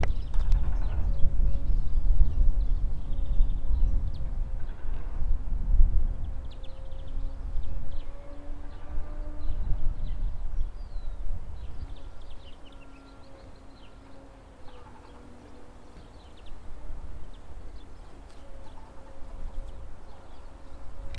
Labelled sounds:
European Greenfinch (Chloris chloris)
- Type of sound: call
- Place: Tarragonès (near Cambrils), Tarragona, Catalunya, Spain
- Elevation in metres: 30
- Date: 2020-05-11 09:30